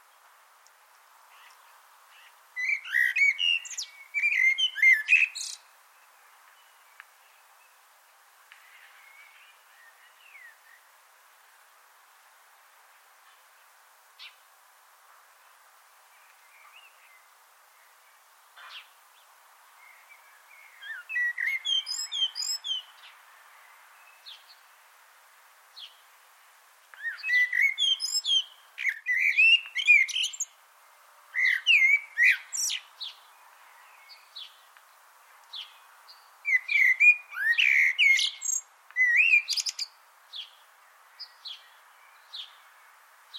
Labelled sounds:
Common Blackbird (Turdus merula)
- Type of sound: song